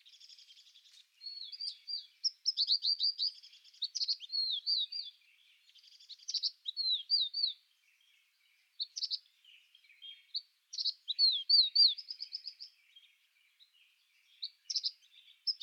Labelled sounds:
Vinous-throated Parrotbill (Sinosuthora webbiana)